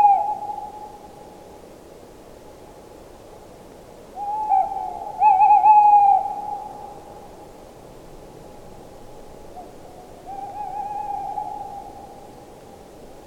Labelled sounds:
Tawny Owl (Strix aluco)